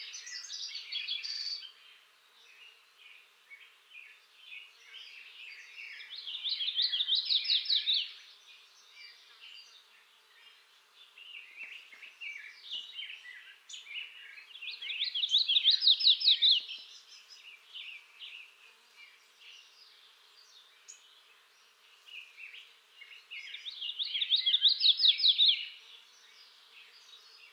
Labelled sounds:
Painted Whitestart (Myioborus pictus)
- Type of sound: song